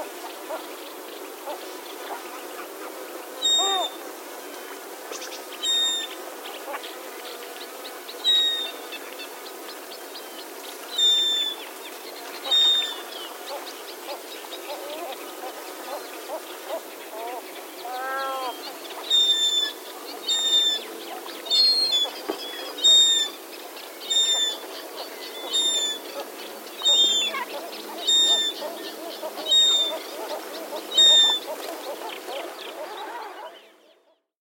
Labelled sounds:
Yellow-legged Gull (Larus michahellis)
- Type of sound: begging call